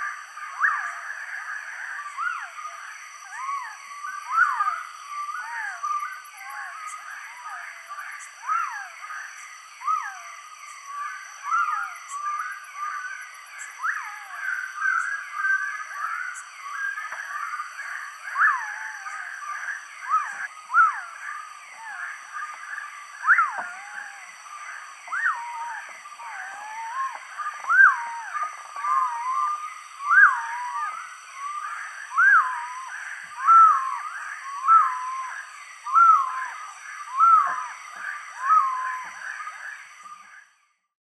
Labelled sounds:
Oriental Bay Owl (Phodilus badius)
- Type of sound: call